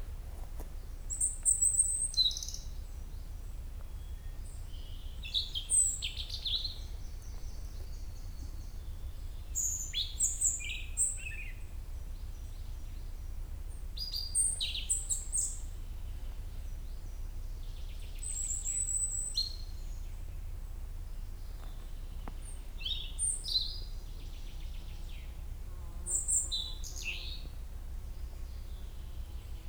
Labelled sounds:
European Robin (Erithacus rubecula)
- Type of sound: song